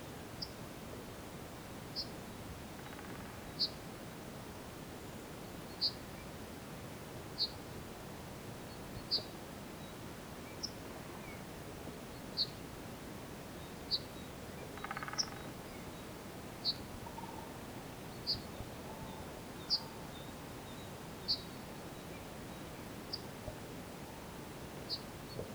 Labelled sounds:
Yellowhammer (Emberiza citrinella)
- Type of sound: call
- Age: adult
- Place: Kõima, Pärnu City, Pärnu County, Estonia
- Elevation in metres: 30
- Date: 2024-03-19 07:30